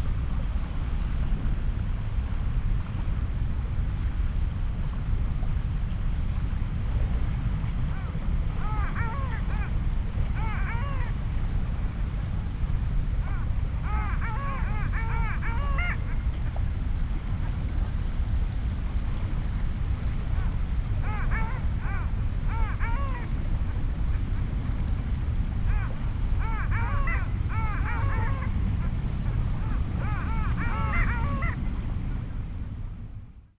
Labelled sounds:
Long-tailed Duck (Clangula hyemalis)
- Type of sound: call